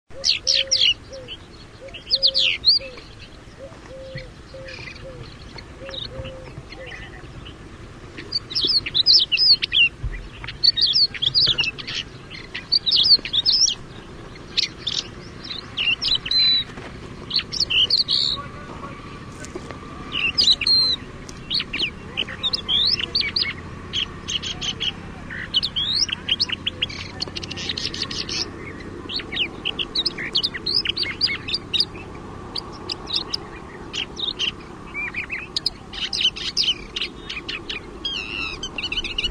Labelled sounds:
Sykes's Lark (Galerida deva)
- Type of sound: song
- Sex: male
- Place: saldipoand amreli gujarat india, India
- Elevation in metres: 110
- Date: 2013-11-22 09:30